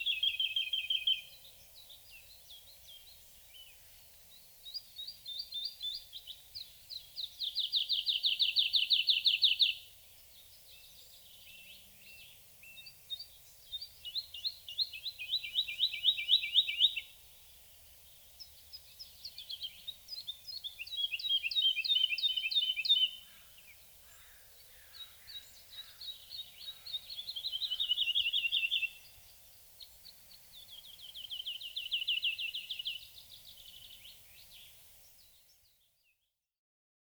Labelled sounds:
Woodlark (Lullula arborea)
- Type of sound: song